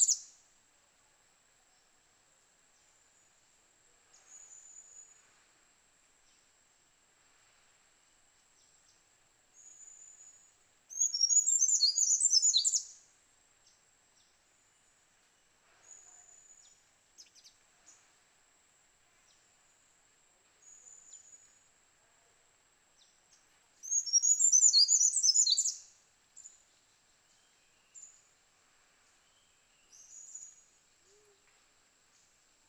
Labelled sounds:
Togian White-eye (Zosterops somadikartai)